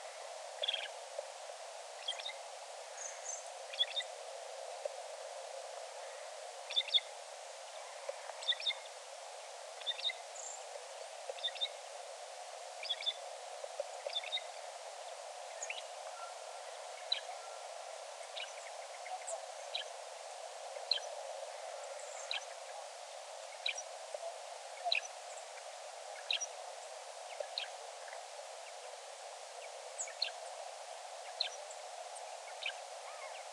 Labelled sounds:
Iberian Grey Shrike (Lanius meridionalis)
- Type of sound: song
- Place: Saint-Christol, Vaucluse, Provence-Alpes-Côte d'Azur, France
- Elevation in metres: 1000
- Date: 2020-11-23 08:30